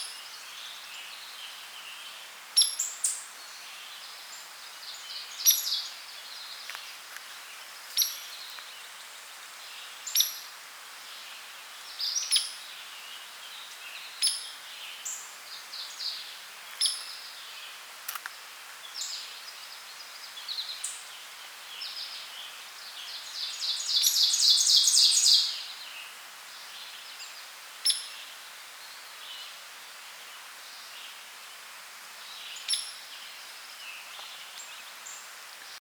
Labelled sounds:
Hairy Woodpecker (Leuconotopicus villosus)
- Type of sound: call